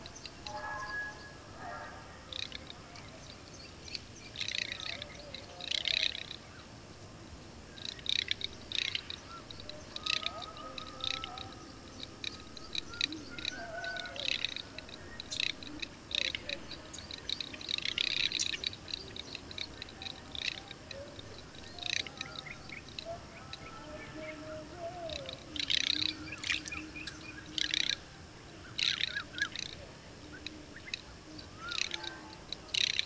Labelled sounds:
Garganey (Spatula querquedula)
- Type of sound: call